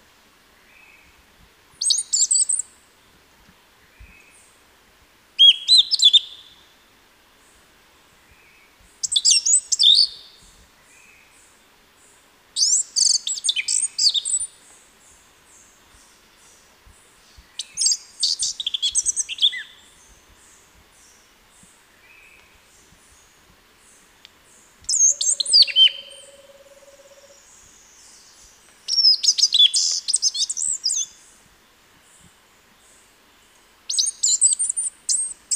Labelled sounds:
Pale-eyed Thrush (Turdus leucops)
- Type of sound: song